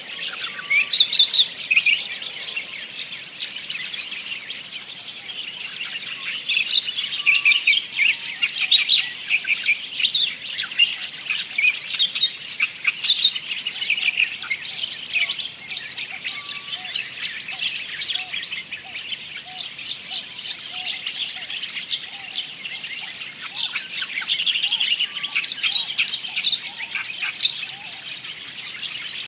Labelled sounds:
Australian Reed Warbler (Acrocephalus australis)
- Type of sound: song